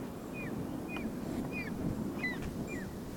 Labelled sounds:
Short-toed Snake Eagle (Circaetus gallicus)
- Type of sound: flight call
- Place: Arrondissement d'Angoulême (near Bors), Charente, Nouvelle-Aquitaine, France
- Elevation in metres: 130
- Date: 2022-07-11 13:30